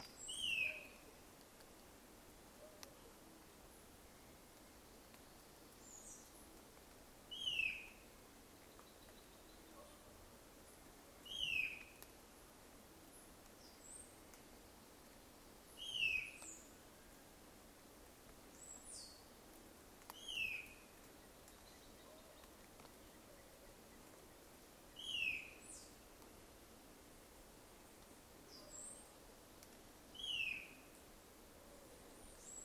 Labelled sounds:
Ocellated Tapaculo (Acropternis orthonyx)
- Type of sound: song
- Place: Reserva Rio Blanco, Aguas de Manizales, Manizales, Colombia
- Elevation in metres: 2575
- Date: 2011-02-12 8:15
- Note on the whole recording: Natural vocalisation. Distance to mic. 10m, seen briefly deep in Chusquea bamboo